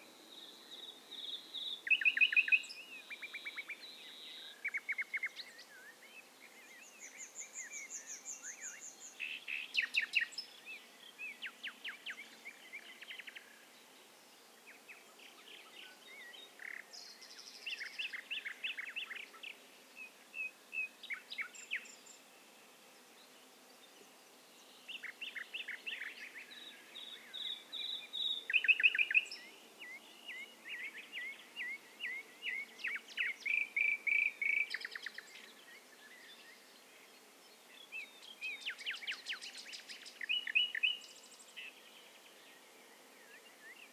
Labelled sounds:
Common Nightingale (Luscinia megarhynchos)
- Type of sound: song